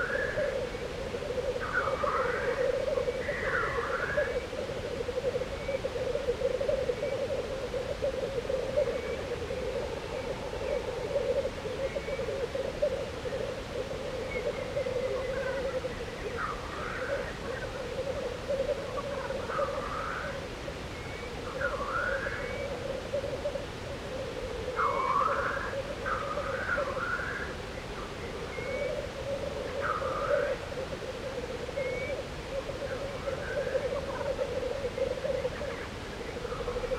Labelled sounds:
Black Grouse (Lyrurus tetrix)
- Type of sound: song